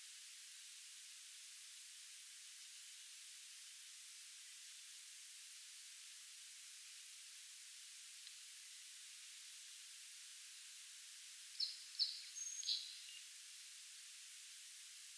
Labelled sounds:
Song Sparrow (Melospiza melodia)
- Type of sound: song